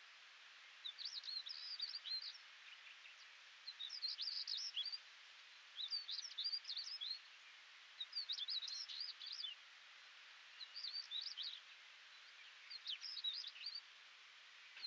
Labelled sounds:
European Stonechat (Saxicola rubicola)
- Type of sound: song